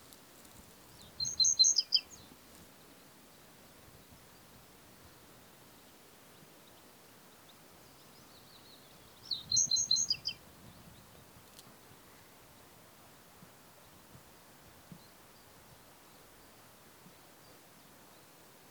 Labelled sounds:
Common Reed Bunting (Emberiza schoeniclus)
- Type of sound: song
- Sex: male
- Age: adult
- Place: Gmina Stary Sącz (near Stary Sącz), nowosądecki, Małopolskie, Poland
- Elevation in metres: 300
- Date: 2021-04-11 11:30